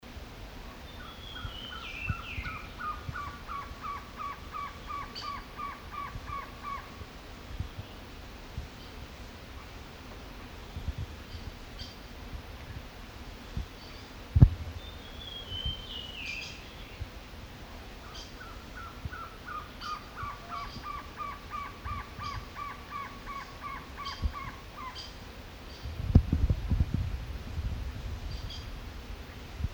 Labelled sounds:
Gartered Trogon (Trogon caligatus)
- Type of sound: song
- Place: Rio Bravo Research Area, Orange Walk Dist., Belize
- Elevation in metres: 100
- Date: 1994-02-16